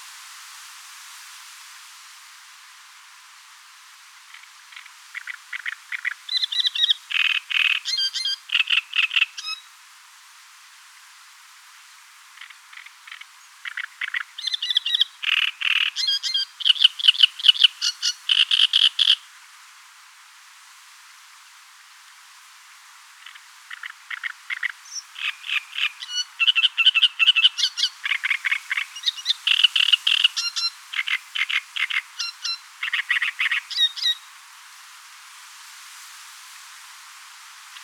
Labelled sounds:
Great Reed Warbler (Acrocephalus arundinaceus)
- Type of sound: song